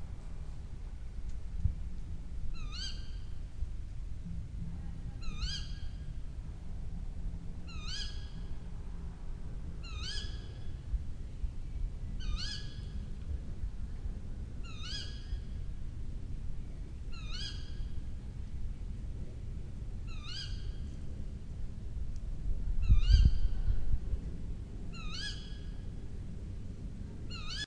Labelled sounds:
Tawny Owl (Strix aluco)
- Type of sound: call